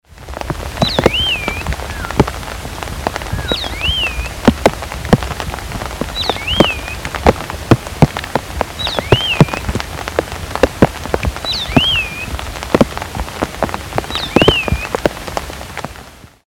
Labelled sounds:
Island Thrush (Turdus poliocephalus)
- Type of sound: song
- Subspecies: carbonarius
- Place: Tari Gap, between Tari and Mendi, Southern Highlands, Papua New Guinea
- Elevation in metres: 2760
- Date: 2006-12-28 16:05
- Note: Seen well. Ref.: N.Krabbe (A 148-152)